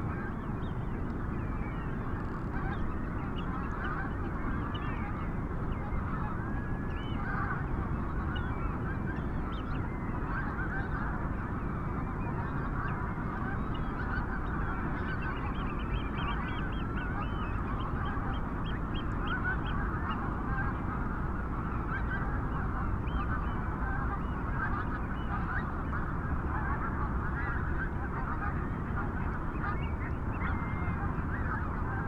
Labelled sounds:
Pink-footed Goose (Anser brachyrhynchus)